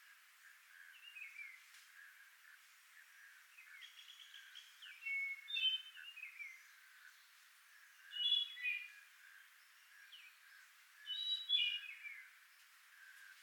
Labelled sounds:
Speckled Nightingale-Thrush (Catharus maculatus)
- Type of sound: song